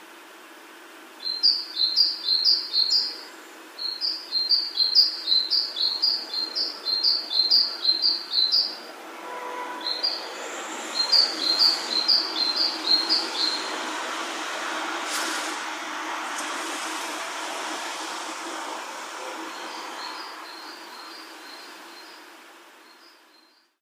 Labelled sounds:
Great Tit (Parus major)
- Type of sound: song